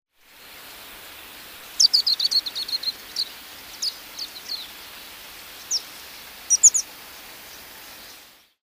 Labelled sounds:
Buff-bellied Pipit (Anthus rubescens)
- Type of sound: call, flight call
- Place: Crown Point, Mission Bay, San Diego, California, United States
- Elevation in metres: 0
- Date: 2017-02-09 07:41